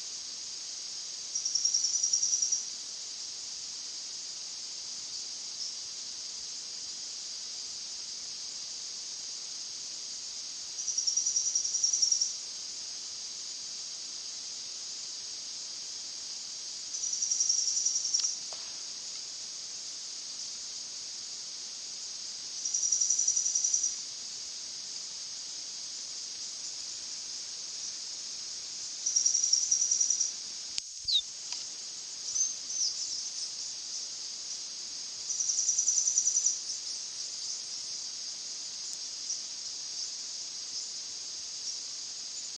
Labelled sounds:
Temminck's Seedeater (Sporophila falcirostris)
- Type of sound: song